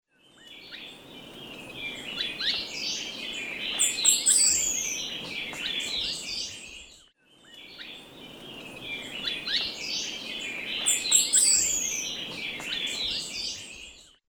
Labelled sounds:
Bronzy Inca (Coeligena coeligena)
- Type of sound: flight calls
- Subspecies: obscura
- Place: Napo: 'Cabañas San Isidro', 1-2 km SW Cosanga, Ecuador
- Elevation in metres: 2000